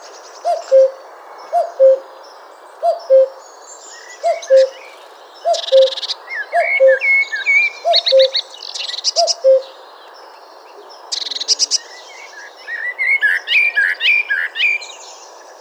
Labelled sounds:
Common Cuckoo (Cuculus canorus)
- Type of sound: song
- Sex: male
- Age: adult
- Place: Ploërmel, Morbihan, Bretagne, France
- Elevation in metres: 50
- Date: 2023-04-21 21:00